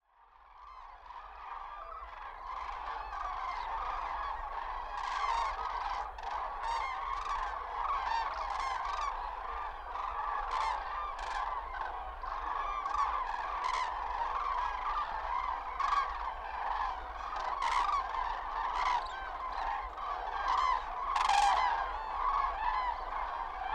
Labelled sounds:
Common Crane (Grus grus)
- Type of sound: call, flight call
- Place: Vega de Toledo (near La Puebla de Montalbán), Toledo, Castile-La Mancha, Spain
- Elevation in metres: 420
- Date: 2022-02-08 19:00